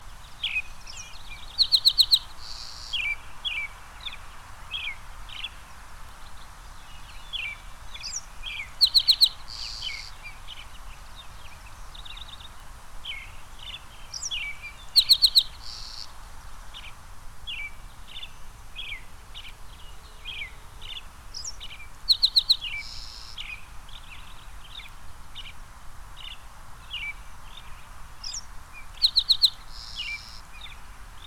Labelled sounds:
Sierra Madre Sparrow (Xenospiza baileyi)
- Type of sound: song
- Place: La Cima, Distrito F, Mexico
- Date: 2003-04-18 07:30
- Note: ID certainty 90%. (Archiv. tape 169 side A track 19 seq. C)